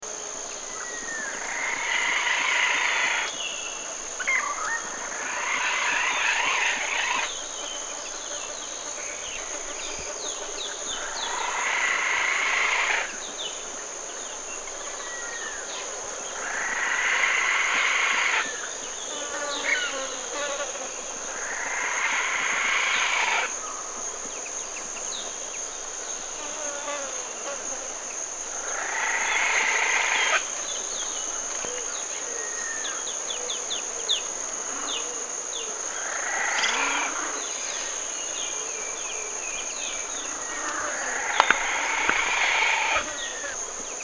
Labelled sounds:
Woodford's Rail (Hypotaenidia woodfordi)
- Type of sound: call
- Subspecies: immaculata
- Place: Isabel Island - 500m sw of Tiratonga village, Solomon Islands
- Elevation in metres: 480
- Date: 2015-09-22 09:23